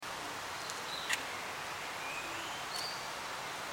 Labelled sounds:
Wallcreeper (Tichodroma muraria)
- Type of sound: song
- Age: juvenile
- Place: Foch Cathédrale (near Nantes), Loire-Atlantique, Pays de la Loire, France
- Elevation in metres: 20
- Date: 2020-12-29 09:00
- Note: Individu hivernant 1A depuis le 10/11 (Nantes). Chant (1 note sifflée) à la fin de l'enregistement. Individual wintering since 10/11 (in Nantes). Song (1 hissed note) at the end of the recording